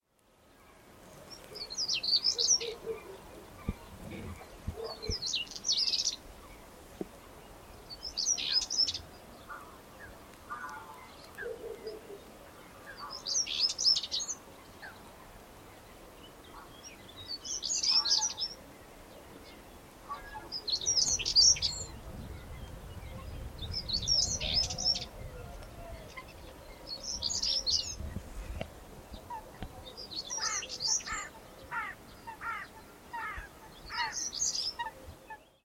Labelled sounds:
European Stonechat (Saxicola rubicola)
- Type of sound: song
- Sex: male
- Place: Gmina Jelcz-Laskowice (near Nowy Dwór), Oława County, Lower Silesian Voivodeship, Poland
- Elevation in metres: 130
- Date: 2014-04-17 12:00
- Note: Habitat: ponds